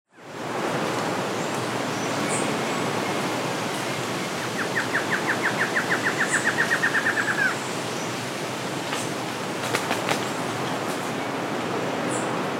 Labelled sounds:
Barred Antshrike (Thamnophilus doliatus)
- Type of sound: call, song
- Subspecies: tobagensis
- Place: Blue Waters Inn, Speyside, Tobago, Trinidad & Tobago
- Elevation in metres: 30
- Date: 2019-02-23 17:30
- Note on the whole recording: Song and calls after playback from a male (female audible in background) about 10m up in semi-deciduous woodland on grounds of hotel. Wind and wave noise